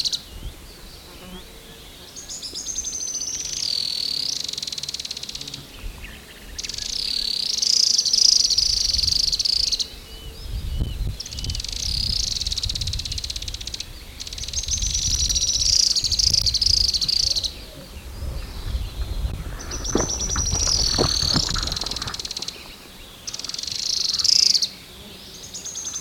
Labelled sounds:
Short-billed Canastero (Asthenes baeri)
- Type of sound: dawnsong